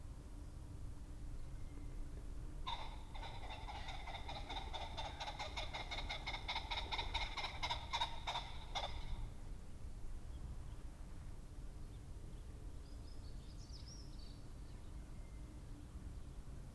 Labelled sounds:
Common Pheasant (Phasianus colchicus)
- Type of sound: call, flight call
- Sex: male
- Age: adult
- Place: Ryedale District, (near Helperthorpe), North Yorkshire, England, United Kingdom
- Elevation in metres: 80
- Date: 2021-01-10 07:51
- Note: Pheasant call ... dpa 4060s clipped to twigs to Zoom H5 ... not edited ... background noise